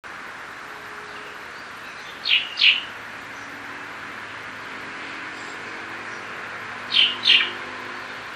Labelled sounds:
Pale-breasted Thrush (Turdus leucomelas)
- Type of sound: alarm call
- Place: Foz do Iguaçu, Foz do Iguaçu, Paraná, Brazil
- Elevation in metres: 180
- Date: 2017-09-21 07:34